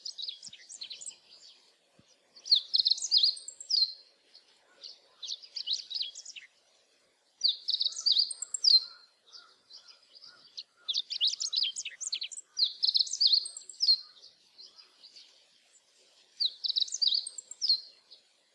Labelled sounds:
Meadow Bunting (Emberiza cioides)
- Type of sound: song